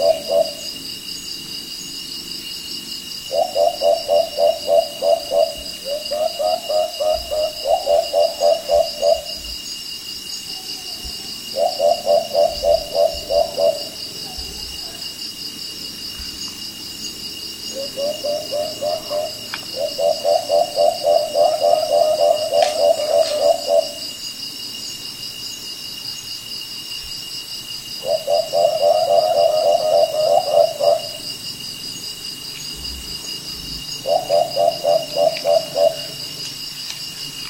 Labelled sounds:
Alor Boobook (Ninox plesseni)
- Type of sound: song